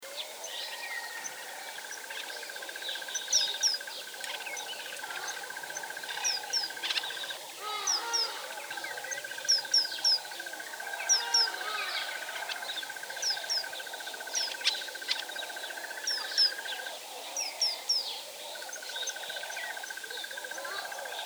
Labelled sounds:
Black-faced Waxbill (Brunhilda erythronotos)
- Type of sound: call
- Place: Bloemfontein, Motheo, Free State, South Africa
- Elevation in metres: 1500
- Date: 2017-07-15 07:00
- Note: A pair moving quietly through the low thorny scrub on the outskirts of suburban Bloemfontein